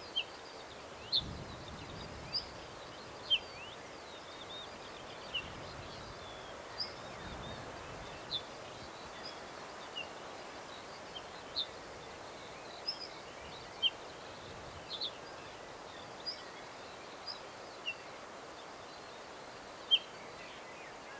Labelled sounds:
Ortolan Bunting (Emberiza hortulana)